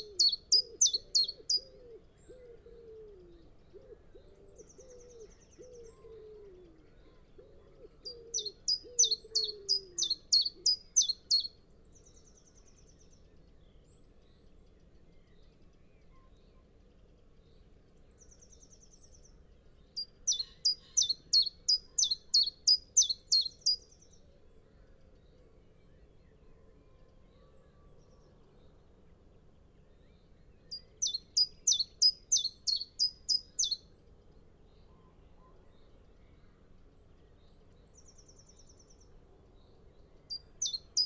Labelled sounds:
Common Chiffchaff (Phylloscopus collybita)
- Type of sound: song